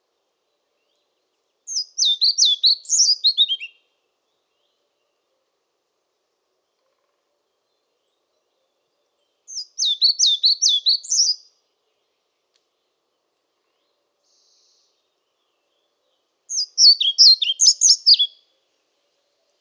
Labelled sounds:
European Pied Flycatcher (Ficedula hypoleuca)
- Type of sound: song